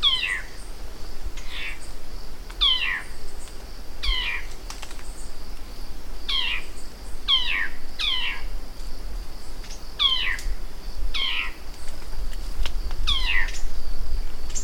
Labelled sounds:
Moustached Wren (Pheugopedius genibarbis)
- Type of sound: call